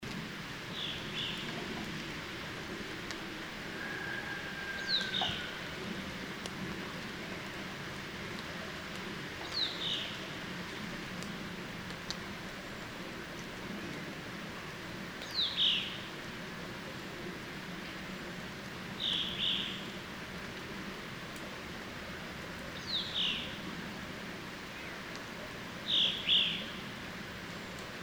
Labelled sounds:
Hooded Grosbeak (Hesperiphona abeillei)
- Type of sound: song
- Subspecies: pallida
- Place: Mesa de Arturo area, above Urique, Chihuahua, Mexico
- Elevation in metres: 2100
- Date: 2013-08-13 06:10
- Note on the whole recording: bit of guesswork on ID; 1st of two recordings, the other better (XC337500)